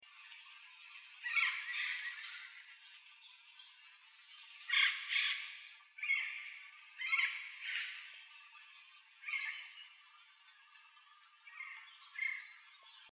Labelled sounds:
Yellow-eared Parrot (Ognorhynchus icterotis)
- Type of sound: flight call
- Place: Vereda El Dorado, Colombia (Huila), Colombia
- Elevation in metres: 1800
- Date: 2019-03-24 08:00
- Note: Tres individuos observados volando en la mañana a las 8:01, ya habían pasado mas individuos volando sobre el mismo lugar. El día anterior se observo una bandada de 20 individuos volando a su lugar de descanso a las 13:40 y el día de la grabación se contaron 17 individuos a las 15:30 con el mismo rumbo